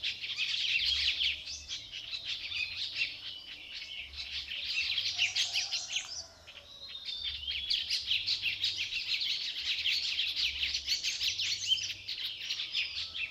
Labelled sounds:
Ashy Drongo (Dicrurus leucophaeus)
- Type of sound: call